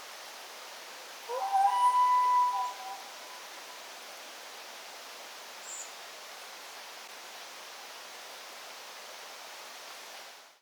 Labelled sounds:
Common Loon (Gavia immer)
- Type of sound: song
- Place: Groß-Gerau (near Riedstadt), Darmstadt, Hessen, Germany
- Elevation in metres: 90
- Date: 2019-12-29 15:00